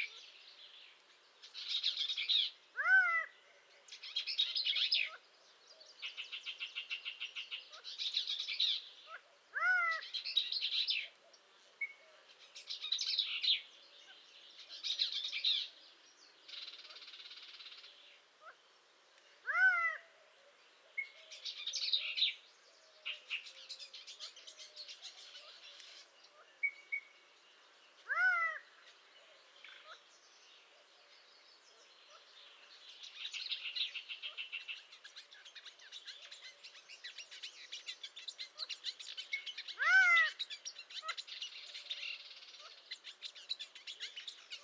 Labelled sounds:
Gambel's Quail (Callipepla gambelii)